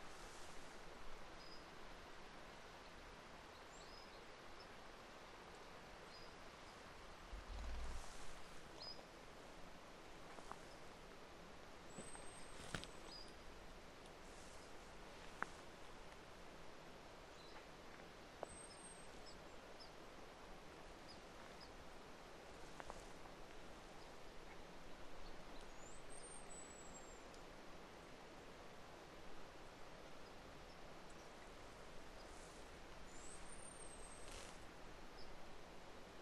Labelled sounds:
Barred Fruiteater (Pipreola arcuata)
- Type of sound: song